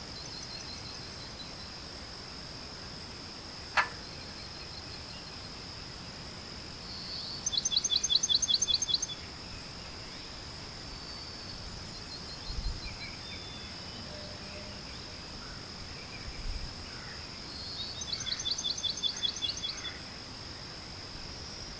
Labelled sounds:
Bachman's Sparrow (Peucaea aestivalis)
- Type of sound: song